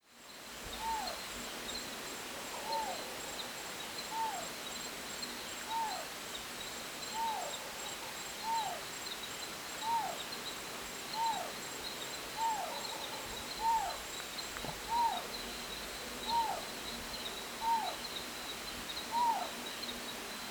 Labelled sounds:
African Barred Owlet (Glaucidium capense)
- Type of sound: song
- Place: Shamvura Camp, Namibia
- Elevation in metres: 1100
- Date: 2018-11-13 20:30